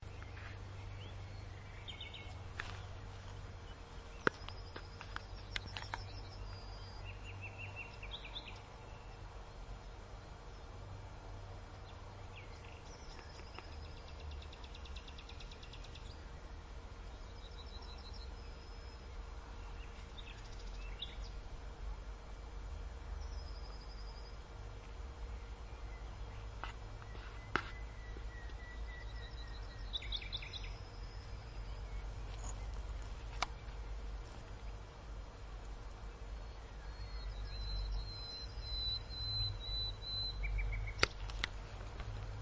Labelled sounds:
Common Nightingale (Luscinia megarhynchos)
- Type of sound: song
- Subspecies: megarhynchos
- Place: Gmina Kęty (near Kobiernice), Powiat bielski, Śląskie, Poland
- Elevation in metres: 280
- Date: 2021-05-08 18:26